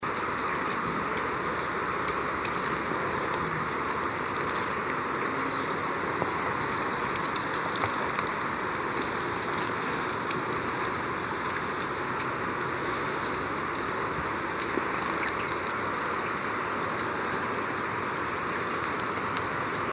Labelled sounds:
Blue-and-black Tanager (Tangara vassorii)
- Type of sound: call, contact calls
- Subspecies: vassorii
- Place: Pichincha: Pasochoa, Ecuador
- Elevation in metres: 2900
- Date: 1993-02-26